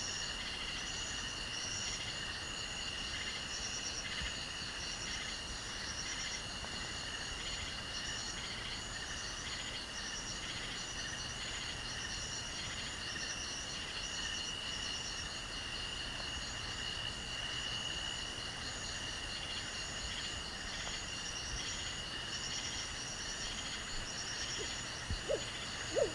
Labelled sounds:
Mottled Owl (Strix virgata)
- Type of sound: song